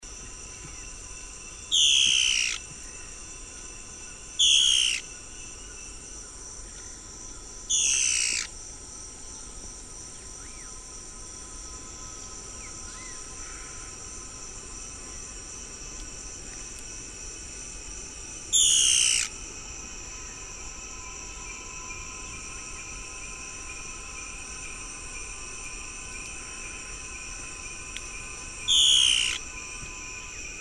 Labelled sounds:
Black-spotted Bare-eye (Phlegopsis nigromaculata)
- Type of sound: call
- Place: Parque Nacional da Amazônia, Brazil
- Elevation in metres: 90
- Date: 2000-09-08 12:35
- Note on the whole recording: terra firme forest - 3 or more birds at an antswarm